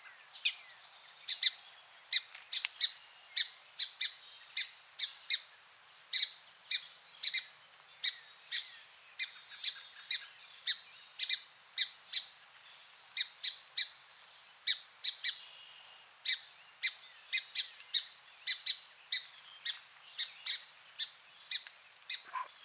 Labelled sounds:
Song Sparrow (Melospiza melodia)
- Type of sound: alarm call, call
- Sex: female, male
- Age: adult
- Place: Openlands Lakeshore Preserve, Lake County, Illinois, United States
- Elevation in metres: 200
- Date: 2020-07-07 08:05
- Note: Pair of agitated Song Sparrows calling from ground and then jumping up to the bottom limbs of an oak. Calling aggressively when I tried to move away to record a Downy Woodpecker. I presume there is a nest nearby. Light wind and high humidity. Partly cloudy skies with temps in the upper 70s